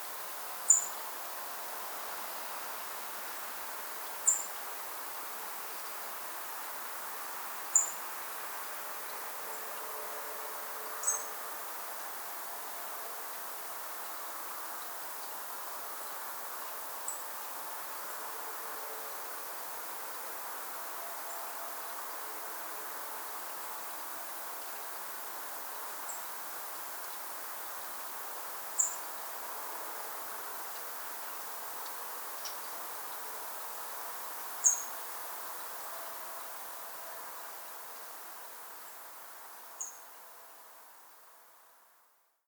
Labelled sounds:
Song Thrush (Turdus philomelos)